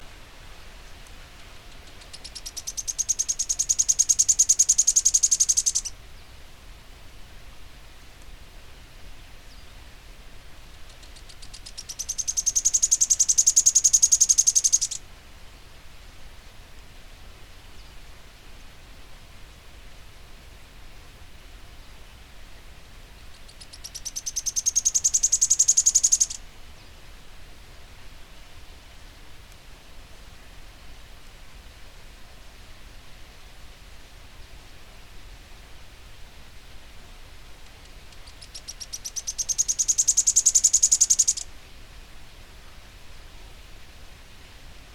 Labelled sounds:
Sharp-tailed Streamcreeper (Lochmias nematura)
- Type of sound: song
- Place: Aparados da Serra, Rio Grande do Sul, Brazil
- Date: 2005-08-06 08:15
- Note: ID certainty 100%. (Archiv. tape 381 side A track 28 seq. B)